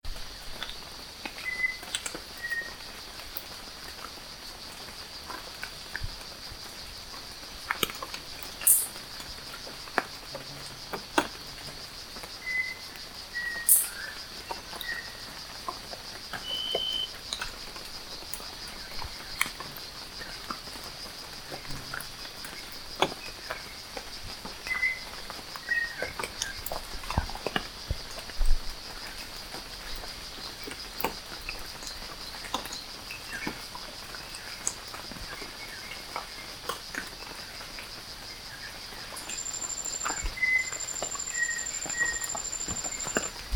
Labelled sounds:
Black-faced Antthrush (Formicarius analis)
- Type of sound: masl approx song
- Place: Laguna Del Lagarto Lodge, Costa Rica
- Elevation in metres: 60
- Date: 2022-04-14 07:00